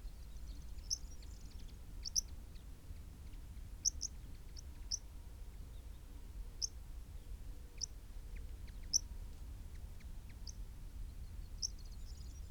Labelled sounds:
Corn Bunting (Emberiza calandra)
- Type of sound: call